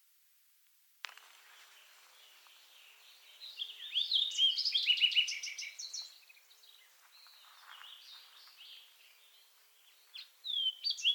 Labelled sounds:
Thick-billed Fox Sparrow (Passerella megarhyncha)
- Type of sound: song